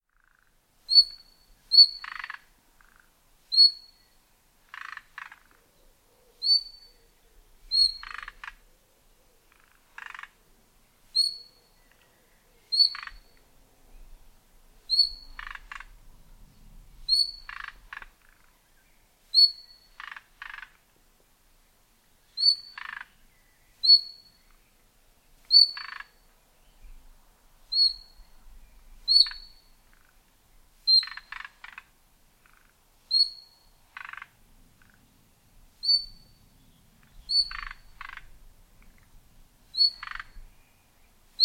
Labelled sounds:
Thrush Nightingale (Luscinia luscinia)
- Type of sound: alarm call
- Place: Järveküla, Tarvastu Parish, Viljandi County, Estonia
- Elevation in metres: 50
- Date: 2017-07-09 20:00
- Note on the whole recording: Alarming to nearby cat